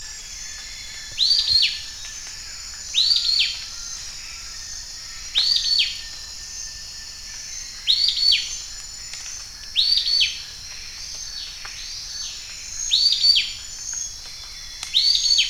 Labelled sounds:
Dot-backed Antbird (Hylophylax punctulatus)